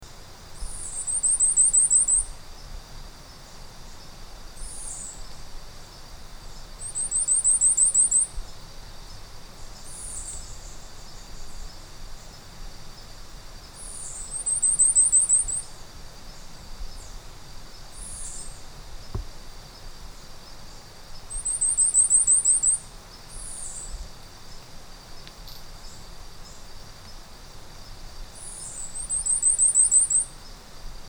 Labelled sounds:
Fawn-breasted Tanager (Pipraeidea melanonota)
- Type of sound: song
- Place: São Paulo/SP- APA Capivari Monos, Brazil
- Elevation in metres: 750
- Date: 2016-11-01 07:00